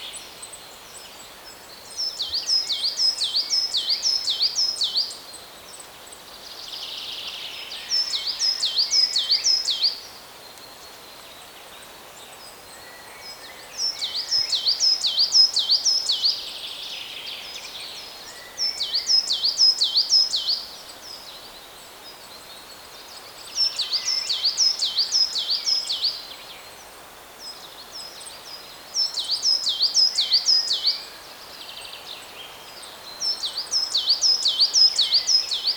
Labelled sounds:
Coal Tit (Periparus ater)
- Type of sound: song